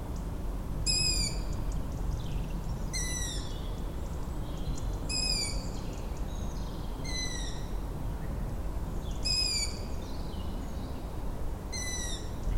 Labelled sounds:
Long-eared Owl (Asio otus)
- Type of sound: begging call